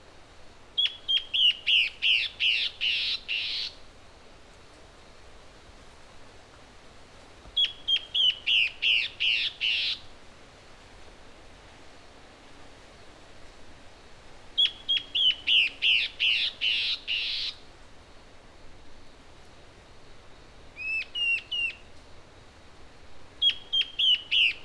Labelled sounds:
Guianan Warbling Antbird (Hypocnemis cantator)
- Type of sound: song
- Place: Presidente Figueiredo, 110 km north of Manaus, Amazonas State, Brazil
- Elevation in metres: 150
- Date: 2005-10-06 10:35
- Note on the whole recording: track T25. Habitat: Degraded, riverine, viney, low stature forest. Weather: Overcast; light rain. Perch height: 2m. Distance to observer: 5m. Id-ed by: Sight. Sex of main vocalizer: M. Number vocalizing: 1